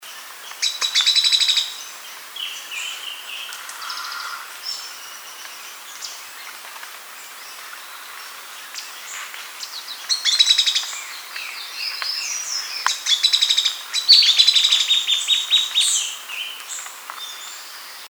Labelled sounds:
Fork-tailed Tody-Tyrant (Hemitriccus furcatus)
- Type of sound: song
- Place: Itatiaia NP, RJ, Brazil
- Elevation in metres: 1150
- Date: 2005-05-24 12:00